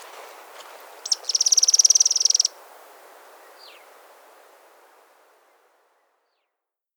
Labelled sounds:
Chestnut-winged Cinclodes (Cinclodes albidiventris)
- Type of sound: call
- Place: Provincia de Napo, Ecuador
- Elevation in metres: 3700
- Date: 2017-09-19 10:00